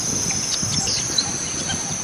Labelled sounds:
Azure Gallinule (Porphyrio flavirostris)
- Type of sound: song
- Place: Piscicultura - Goiânia, Goiânia, Goiás, Brazil
- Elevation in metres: 700
- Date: 2019-12-23 16:24